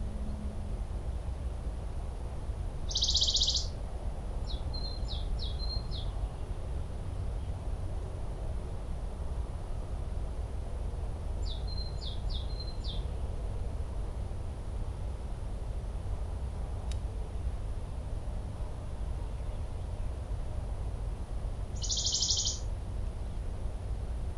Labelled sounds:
Western Bonelli's Warbler (Phylloscopus bonelli)
- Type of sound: song